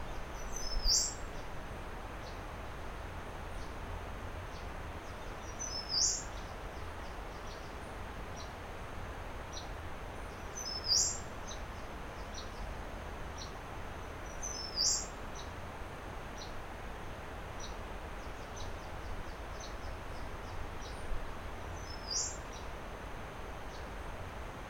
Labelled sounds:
Canebrake Wren (Cantorchilus zeledoni)
- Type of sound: masl approx song